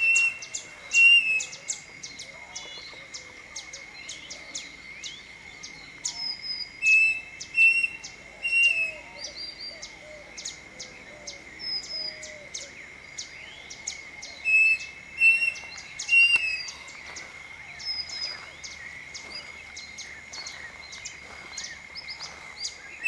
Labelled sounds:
Striped Cuckoo (Tapera naevia)
- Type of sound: call